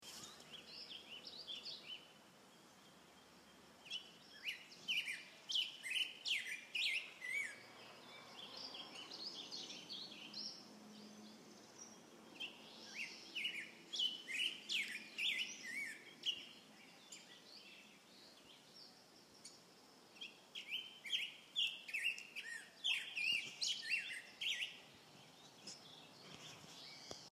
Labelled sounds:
Black-headed Grosbeak (Pheucticus melanocephalus)
- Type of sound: song
- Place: Mount Lemmon, Pima County, Arizona, United States
- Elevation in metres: 2300
- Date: 2015-06-07 10:30
- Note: Singing from about 25ft up in a ponderosa and about 40ft from me. Weather was about 75F and sunny